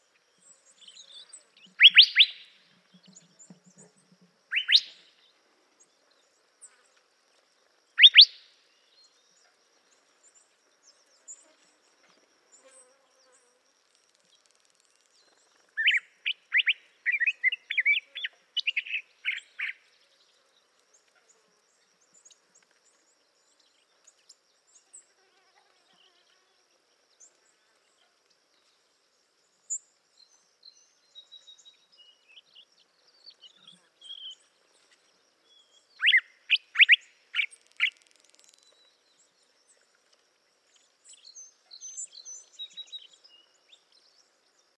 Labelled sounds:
Curve-billed Thrasher (Toxostoma curvirostre)